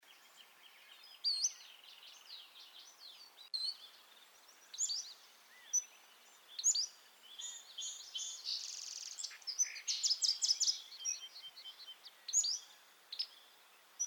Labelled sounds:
Pacific-slope Flycatcher (Empidonax difficilis)
- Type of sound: song
- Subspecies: difficilis
- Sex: male
- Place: Sweetwater River, SDNWR, San Diego County, United States
- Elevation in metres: 90
- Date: 2001-05-13 10:00